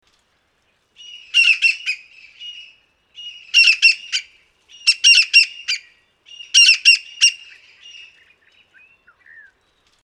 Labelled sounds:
Crested Francolin (Ortygornis sephaena)
- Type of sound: song
- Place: Awash National Park, Ethiopia
- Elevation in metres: 1000
- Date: 2014-12-24 06:25
- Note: natural vocalization; calls from one of the same birds as in XC210299, when the others in the group had flown across the river (but can still be heard in the background)